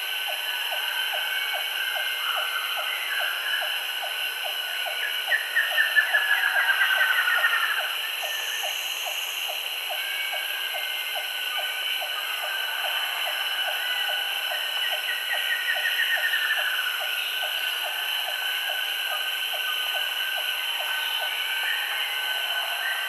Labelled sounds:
Scarlet-rumped Trogon (Harpactes duvaucelii)
- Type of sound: song